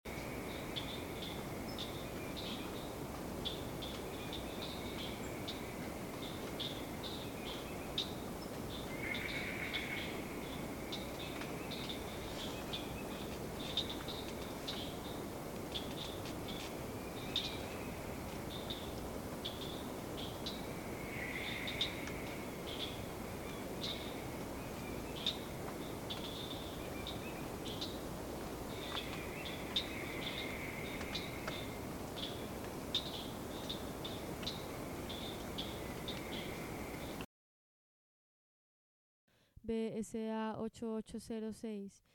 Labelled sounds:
Southern Mountain Cacique (Cacicus chrysonotus)
- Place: Vereda Carrizal, Sisavita, Colombia
- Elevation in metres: 2400
- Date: 2002-03-23